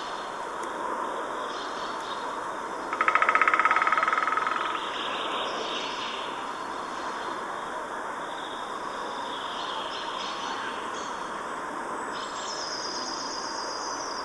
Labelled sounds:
White-backed Woodpecker (Dendrocopos leucotos)
- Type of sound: drumming